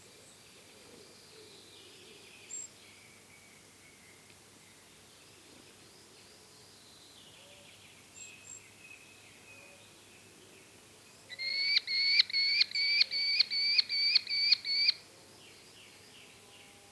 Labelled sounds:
Merlin (Falco columbarius)
- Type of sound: begging call